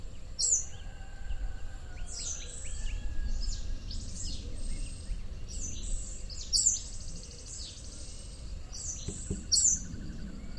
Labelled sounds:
Black-chested Sparrow (Peucaea humeralis)
- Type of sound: call
- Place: Presa de los carros, Chietla, Puebla, Mexico
- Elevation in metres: 1100
- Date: 2016-07-14 07:30